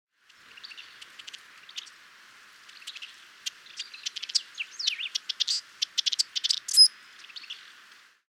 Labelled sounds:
Dinelli's Doradito (Pseudocolopteryx dinelliana)
- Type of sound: song
- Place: North-east of La Para, Mar Chiquita, Córdoba, Argentina
- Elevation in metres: 80
- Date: 2013-10-28 16:00